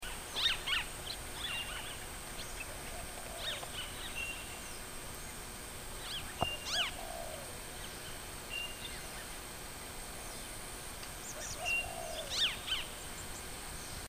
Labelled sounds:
Crested Treeswift (Hemiprocne coronata)
- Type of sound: call
- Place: Sorng Rokavorn Community Forest, Oddar Meanchey Province, Cambodia
- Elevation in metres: 60
- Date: 2010-11-22 07:15